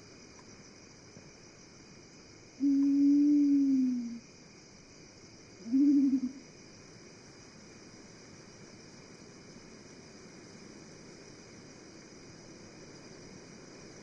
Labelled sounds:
Arabian Eagle-Owl (Bubo milesi)
- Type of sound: song